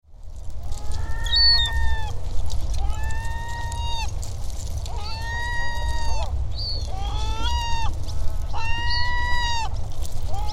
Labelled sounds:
Yellow-legged Gull (Larus michahellis)
- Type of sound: call, mew call
- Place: Enseada de Espiñeiro, Arousa, Pontevedra, Galicia, Spain
- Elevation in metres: 0
- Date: 2022-07-19 19:00